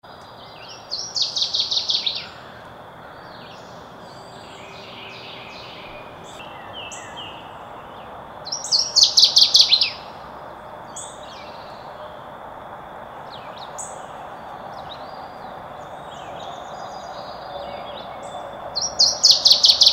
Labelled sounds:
Northern Waterthrush (Parkesia noveboracensis)
- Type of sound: song
- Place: Cove Lake State Park, Caryville, Tenessee, United States
- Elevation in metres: 400
- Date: 2012-05-16
- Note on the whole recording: Singing from thick willows and waterside vegetation at mid level in flooded forest